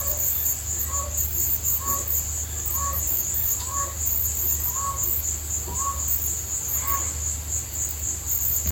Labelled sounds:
Grey Crowned Crane (Balearica regulorum)
- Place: Ngare Mara, Central, Samburu County, Kenya
- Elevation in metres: 850
- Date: 2023-02-07 21:50
- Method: in the hand
- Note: This recording was taking from the lodge, with a Samsung S9 phone and was amplified using Audacity software